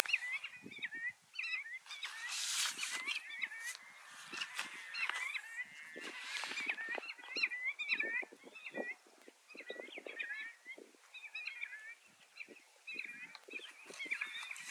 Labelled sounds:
Senegal Lapwing (Vanellus lugubris)
- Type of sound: call
- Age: adult
- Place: Lake Mburo NP entrance road, Western Region, Uganda
- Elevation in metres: 1300
- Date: 2021-07-18 17:55